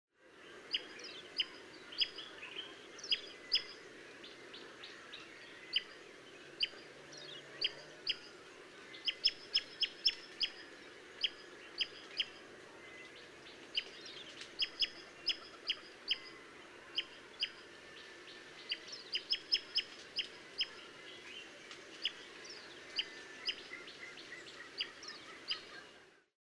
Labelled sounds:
Little Bee-eater (Merops pusillus)
- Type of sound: call
- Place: Abuko Nature Reserve, Gambia
- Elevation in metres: 10
- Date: 2018-06-19 10:15